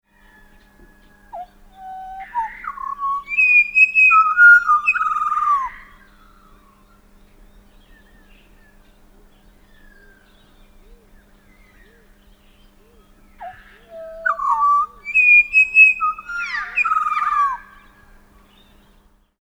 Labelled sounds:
Pied Butcherbird (Cracticus nigrogularis)
- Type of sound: call, song
- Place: Mary Cairncross Scenic Reserve, Maleny, Queensland, Australia
- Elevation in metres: 460
- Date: 2016-08-28 06:30
- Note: Two birds dueting